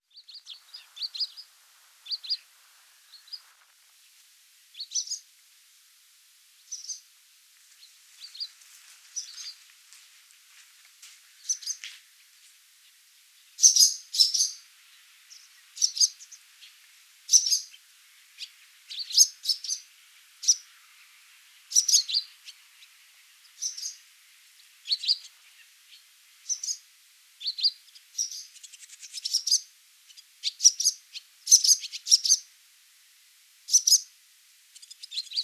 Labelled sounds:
Barn Swallow (Hirundo rustica)
- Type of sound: flight call
- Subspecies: tytleri
- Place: 辉河湿地(Huihe Wetland), China
- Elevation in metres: 650
- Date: 2023-07-18 18:51
- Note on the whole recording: recording of a small flock of the buff-bellied race, breeding under a sightseeing stage on the grassland